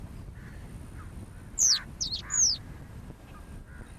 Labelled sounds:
Citrine Wagtail (Motacilla citreola)
- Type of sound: call
- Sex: male
- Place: Dhofar Governorate, Oman
- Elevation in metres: 0
- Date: 2019-11-13 08:00